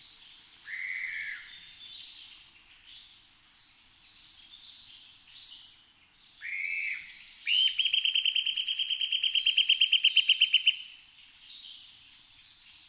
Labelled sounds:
White-breasted Mesite (Mesitornis variegatus)
- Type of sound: song